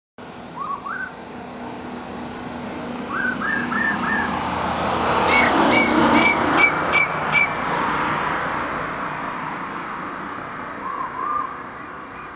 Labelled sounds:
Pacific Koel (Eudynamys orientalis)
- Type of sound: call, song
- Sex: male
- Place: Fadden, Australian Capital Territory, Australia
- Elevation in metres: 700
- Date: 2015-01-20 06:49
- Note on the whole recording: 2 Male Koels calling from Eucalyptus tree in a front yard to each other. They were flicking their tails in feathers between calls. There may have also been a third koel calling from the distant. There may be some interference from cars going by. Recording was not edited